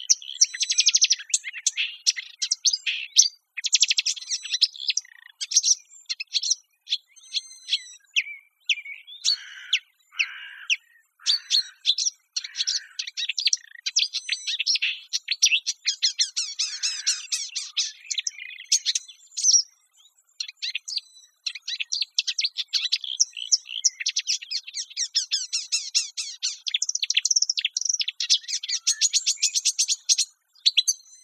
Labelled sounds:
Marsh Warbler (Acrocephalus palustris)
- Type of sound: song